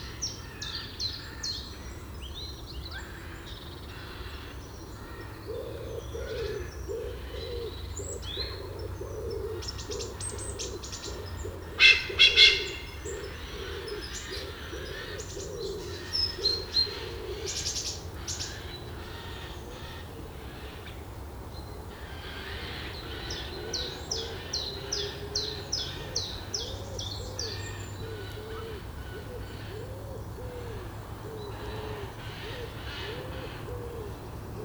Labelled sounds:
Lady Amherst's Pheasant (Chrysolophus amherstiae)
- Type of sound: call